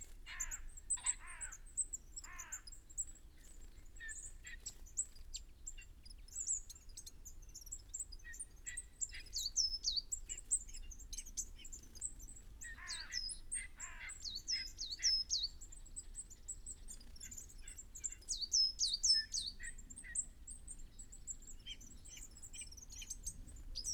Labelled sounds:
Coal Tit (Periparus ater)